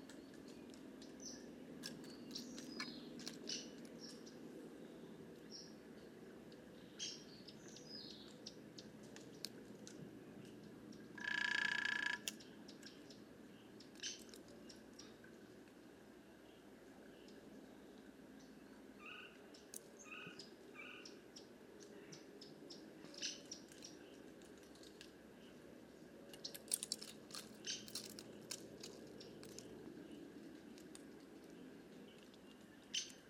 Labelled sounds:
Ladder-backed Woodpecker (Dryobates scalaris)